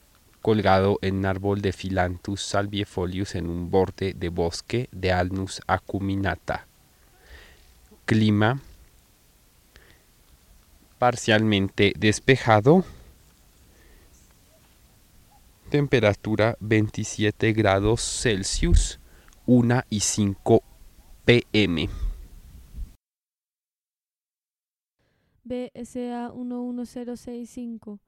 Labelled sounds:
Golden-bellied Starfrontlet (Coeligena bonapartei)
- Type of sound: mechanical